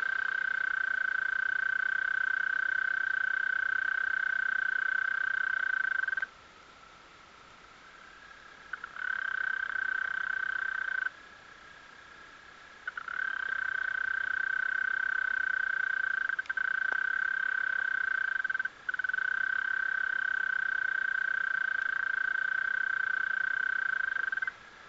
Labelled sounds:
European mole cricket (Gryllotalpa gryllotalpa)
- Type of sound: calling song